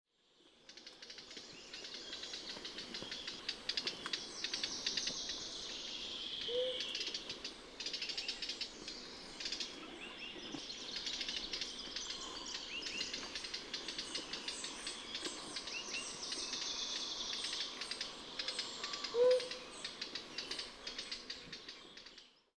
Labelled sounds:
Scaly Ground Roller (Geobiastes squamiger)
- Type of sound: song
- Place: Toamasina Province; Andasibe-Mantadia National Park, Mantadia, Madagascar
- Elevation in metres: 950
- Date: 2015-10-27 08:16